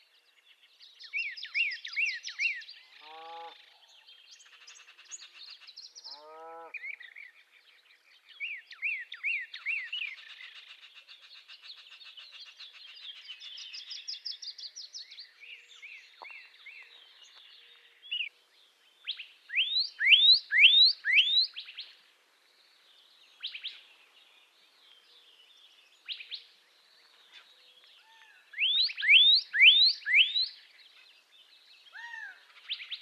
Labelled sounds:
Pyrrhuloxia (Cardinalis sinuatus)
- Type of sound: song